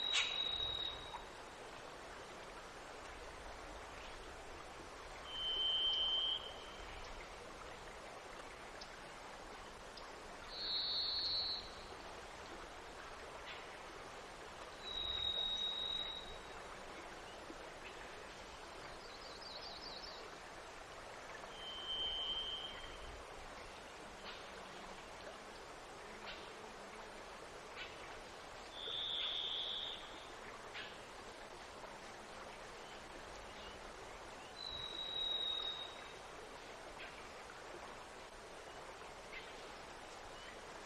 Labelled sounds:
Varied Thrush (Ixoreus naevius)
- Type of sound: song